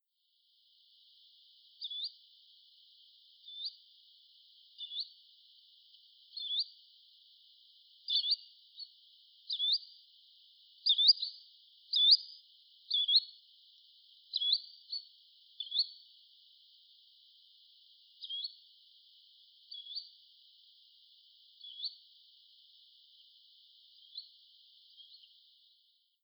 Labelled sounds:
Green Sandpiper (Tringa ochropus)
- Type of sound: aberrant, flight call
- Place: Vijfhoek Diemen, Netherlands
- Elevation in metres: 0
- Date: 2020-12-08 09:01
- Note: modified: high and low pass and B. buteo filtered out (compare with this very same bird at XC607601)